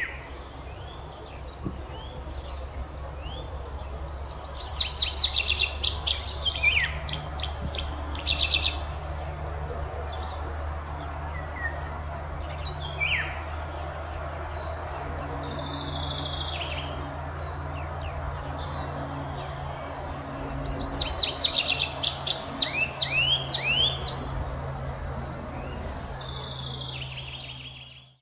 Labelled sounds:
Tree Pipit (Anthus trivialis)
- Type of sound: song